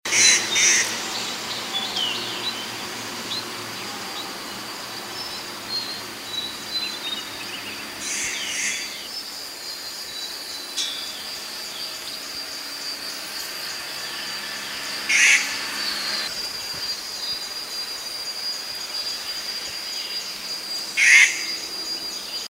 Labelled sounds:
Bornean Treepie (Dendrocitta cinerascens)
- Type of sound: call
- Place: Rafflesia Information Centre, Crocker Range, Sabah, Borneo, Malaysia
- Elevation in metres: 1100
- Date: 2009-08-08